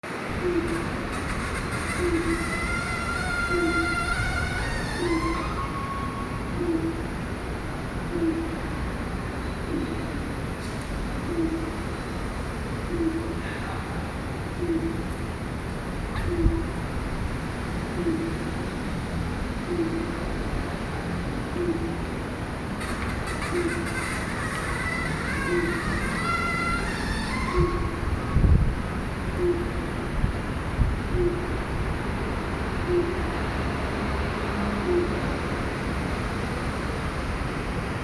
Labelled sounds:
Malayan Night Heron (Gorsachius melanolophus)
- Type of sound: song
- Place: National Taiwan Normal University, Taipei City, Taiwan
- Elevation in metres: 10
- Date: 2020-11-16 18:06